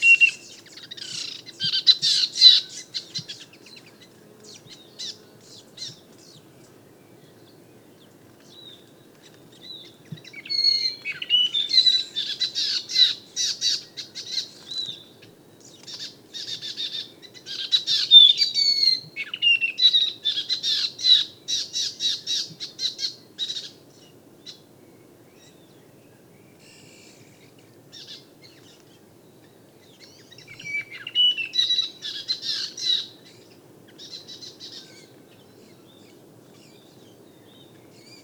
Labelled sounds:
Pipipi (Mohoua novaeseelandiae)
- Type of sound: song